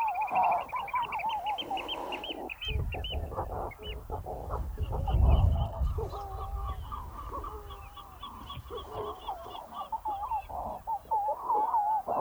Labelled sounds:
Manx Shearwater (Puffinus puffinus)
- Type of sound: Nest burrow calls